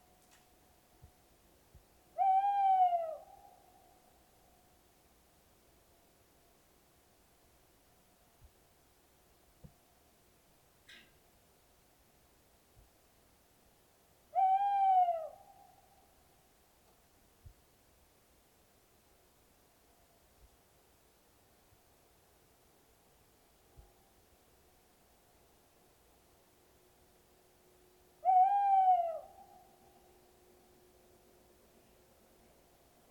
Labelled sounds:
Tawny Owl (Strix aluco)
- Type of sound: song